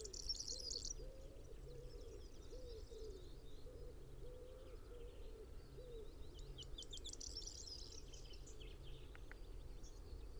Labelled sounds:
Corn Bunting (Emberiza calandra)
- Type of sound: song